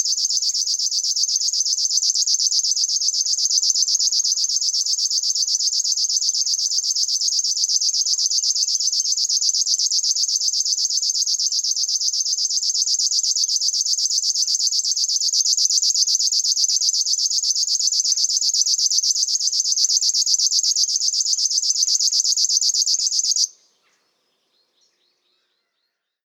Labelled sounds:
River Warbler (Locustella fluviatilis)
- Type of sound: song